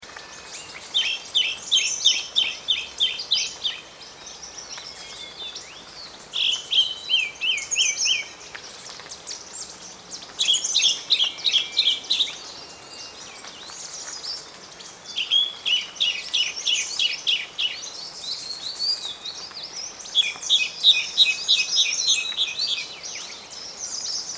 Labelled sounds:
Zappey's Flycatcher (Cyanoptila cumatilis)
- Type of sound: song
- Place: hill park above Pingwu, Sichuan, China
- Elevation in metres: 1400
- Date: 2014-07-20 08:00
- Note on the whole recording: Male perched high up (at about 3/4th of the tree) in a deciduous tree next to the road. Very misty weather after a light rainshower. Song reminded me of a (European) Song Thrush. Recorded with internal microphone of Edirol R09-HR